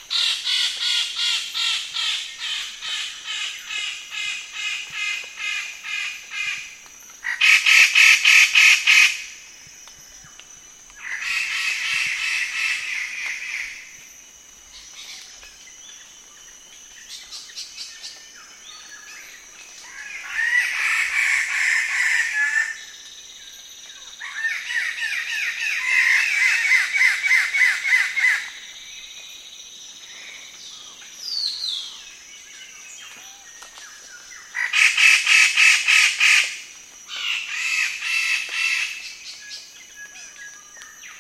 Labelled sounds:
Standardwing (Semioptera wallacii)